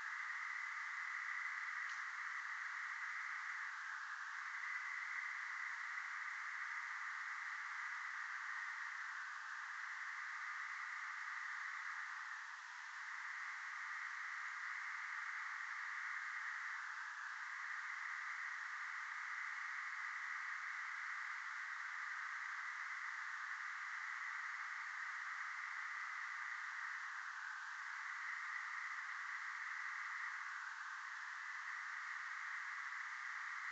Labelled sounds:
European Nightjar (Caprimulgus europaeus)
- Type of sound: song